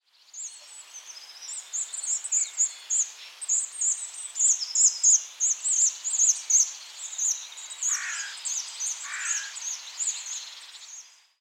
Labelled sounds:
Hawfinch (Coccothraustes coccothraustes)
- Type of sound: call
- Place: Coulaines, Sarthe, Pays de la Loire, France
- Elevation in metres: 50
- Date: 2022-01-01 10:00